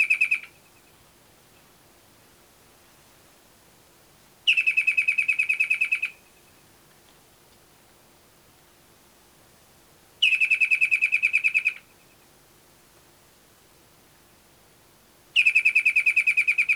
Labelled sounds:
Equatorial Antpitta (Grallaria saturata)
- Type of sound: alarm call